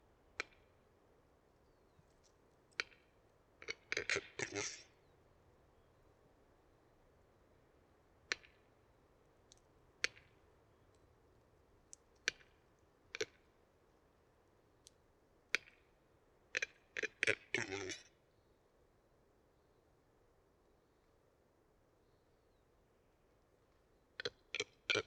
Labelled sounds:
Western Capercaillie (Tetrao urogallus)
- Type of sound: song
- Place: Bellefontaine, Jura, Bourgogne-Franche-Comté, France
- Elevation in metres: 1300
- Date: 2021-04-19 06:30